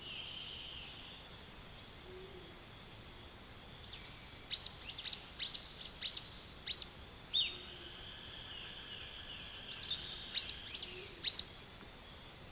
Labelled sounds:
Golden-crowned Flycatcher (Myiodynastes chrysocephalus)